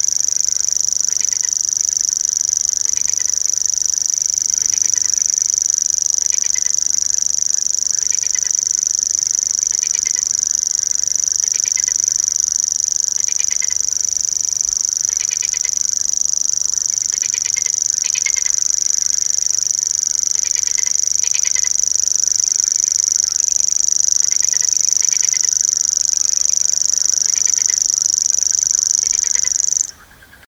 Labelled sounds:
Common Grasshopper Warbler (Locustella naevia)
- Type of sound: song